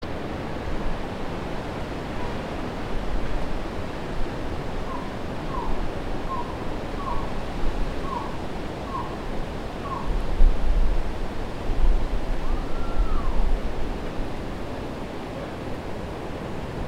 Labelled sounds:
Resplendent Quetzal (Pharomachrus mocinno)
- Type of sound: call, song
- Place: Monteverde, Provincia de Guanacaste, Costa Rica
- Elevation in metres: 1600
- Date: 2017-01-15 08:30